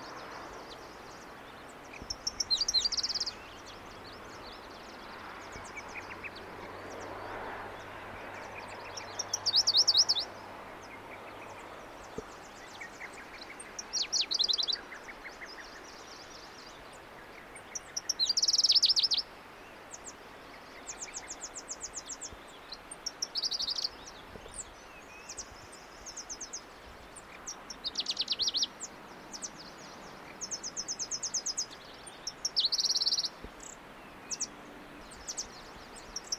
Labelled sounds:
Yellow-streaked Warbler (Phylloscopus armandii)
- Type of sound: song